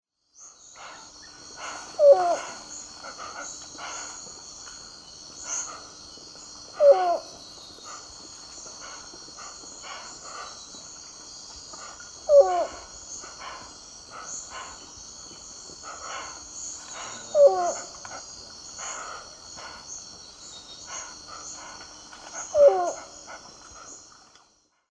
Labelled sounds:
Zigzag Heron (Zebrilus undulatus)
- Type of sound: song
- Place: Sucumbíos: 'La Selva Jungle Lodge', n bank Río Napo, Ecuador
- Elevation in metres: 220